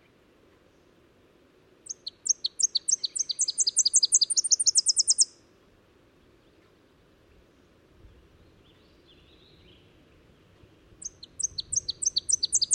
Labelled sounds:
Tennessee Warbler (Leiothlypis peregrina)
- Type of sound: song